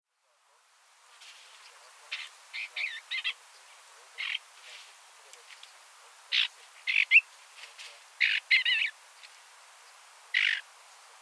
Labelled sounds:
Eurasian Reed Warbler (Acrocephalus scirpaceus)
- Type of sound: call
- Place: Naturpark Stromberg-Heuchelberg, Baden-Württemberg, Germany
- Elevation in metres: 220
- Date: 2014-07-29
- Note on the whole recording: Same bird as XC189343 about a minute later (because my dog had to bark at someone...). Hidden in reeds. Moving around, probably foraging. Early afternoon, sunny, windy